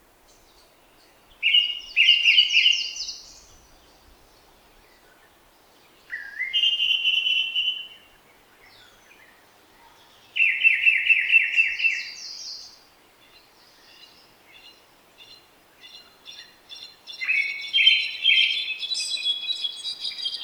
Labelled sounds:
Black Thrush (Turdus infuscatus)
- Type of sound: song
- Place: El Astillero, Reserva Comunal, San Bartolomé Milpas Altas, Sacatepequez, Guatemala
- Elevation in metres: 2300
- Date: 2013-04-26 08:00
- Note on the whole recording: Forest edge